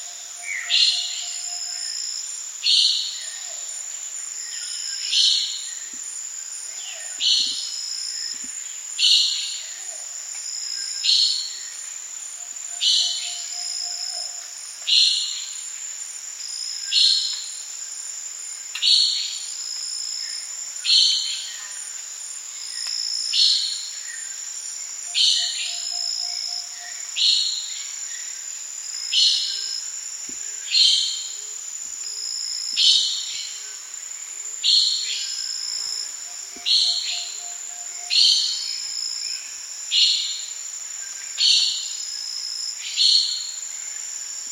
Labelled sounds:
Blue-headed Parrot (Pionus menstruus)
- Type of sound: call